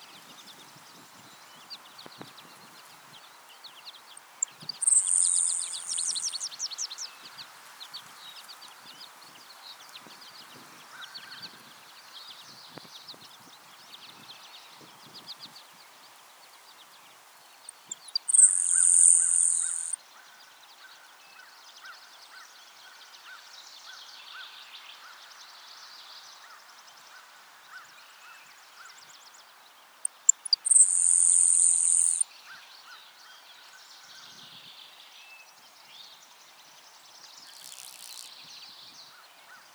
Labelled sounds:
Grasshopper Sparrow (Ammodramus savannarum)
- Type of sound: song